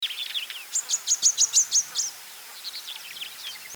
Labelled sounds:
Pin-tailed Whydah (Vidua macroura)
- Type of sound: song
- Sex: male
- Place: Monduli, Arusha Region, Tanzania
- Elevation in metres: 1200
- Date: 2017-11-12 08:51